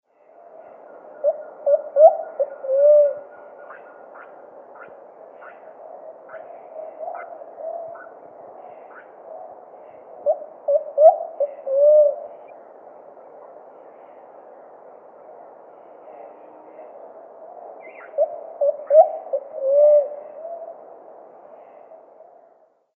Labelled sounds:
Plumbeous Pigeon (Patagioenas plumbea)
- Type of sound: song
- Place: PN Itatiaia, Maromba, RJ, Brazil
- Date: 1992-06-24